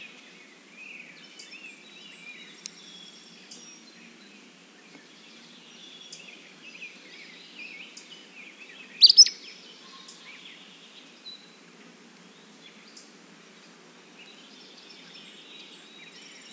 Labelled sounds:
Acadian Flycatcher (Empidonax virescens)
- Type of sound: song